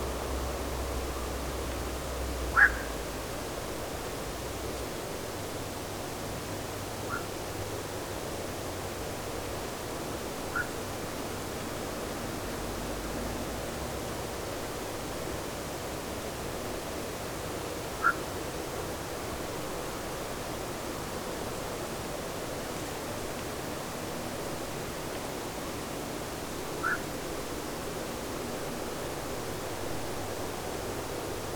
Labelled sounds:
Black-crowned Night Heron (Nycticorax nycticorax)
- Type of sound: nocturnal flight call
- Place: Arrondissement de Montbard (near Chassey), Côte-d'Or, Bourgogne-Franche-Comté, France
- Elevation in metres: 320
- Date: 2022-10-08 22:12